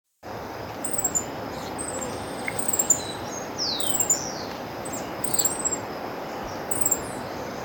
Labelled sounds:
Mountain Wren (Troglodytes solstitialis)
- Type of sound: call
- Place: Juntas, Tolima, Colombia
- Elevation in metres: 2000
- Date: 2021-02-26 09:00